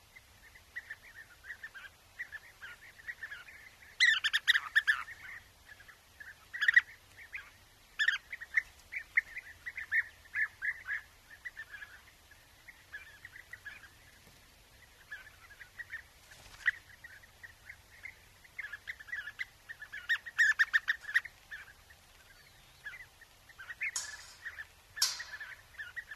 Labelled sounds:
European Bee-eater (Merops apiaster)